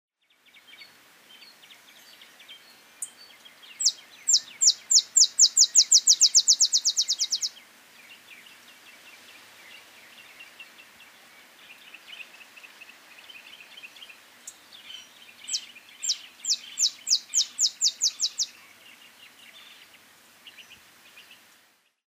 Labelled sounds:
Olive Sparrow (Arremonops rufivirgatus)
- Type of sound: call, song
- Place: Estero Llano Grande SP, Weslaco, Hidalgo County, Texas, United States
- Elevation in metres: 20
- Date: 2015-05-14 12:36